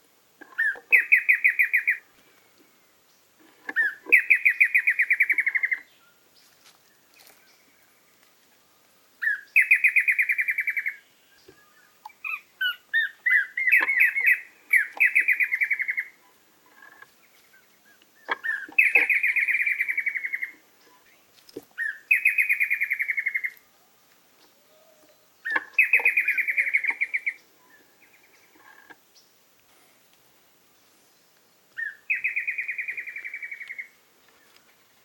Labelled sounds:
Blackish Antbird (Cercomacroides nigrescens)
- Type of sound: song
- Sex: female, male
- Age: adult
- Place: Condomínio Tucunaré, Sinop-Mato Grosso, Brazil
- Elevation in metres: 320
- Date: 2022-09-17 17:45
- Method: in the hand